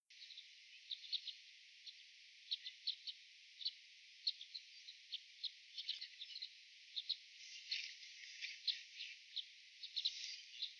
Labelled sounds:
Red Crossbill (Loxia curvirostra)
- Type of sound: flight call
- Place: Rhenen, Rhenen, Utrecht, Netherlands
- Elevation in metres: 20
- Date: 2015-09-24 10:06
- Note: Type D